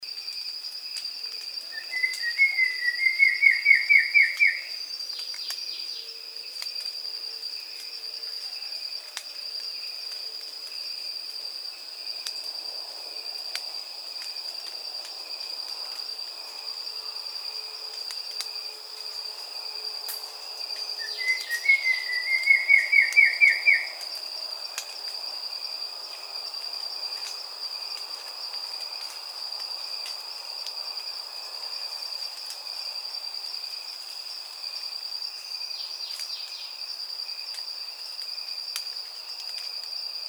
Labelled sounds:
White-browed Antpitta (Hylopezus ochroleucus)
- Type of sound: song
- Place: Araripe National Forest, Crato, Ceará State, Brazil
- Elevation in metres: 900
- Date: 2013-01-16 07:30
- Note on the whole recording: Natural song from an unseen bird < 2m from the ground within short-stature (canopy about 10-12m) sandy-soil forest